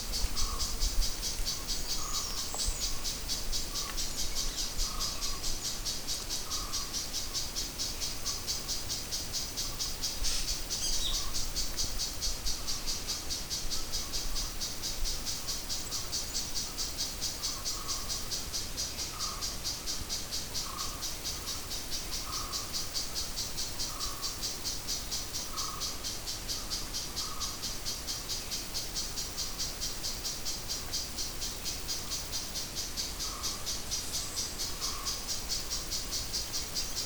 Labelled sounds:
Little Spiderhunter (Arachnothera longirostra)
- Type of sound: call
- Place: Kakkadampoyil, Malappuram, Kerala, India
- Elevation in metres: 650
- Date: 2015-12-12 11:39